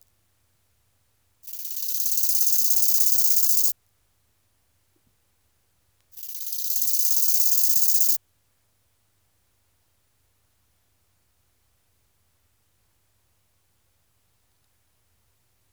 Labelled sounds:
Chorthippus biguttulus
- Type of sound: calling song